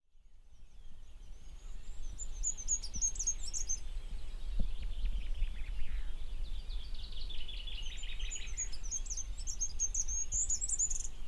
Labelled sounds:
Goldcrest (Regulus regulus)
- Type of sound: song
- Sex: male
- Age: adult
- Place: Algar do Carvao, Portugal
- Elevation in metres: 550
- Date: 2022-07-26 06:30
- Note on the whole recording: Song from bird in natural forest; others singing more distantly. Also Chaffinch, Common Blackbird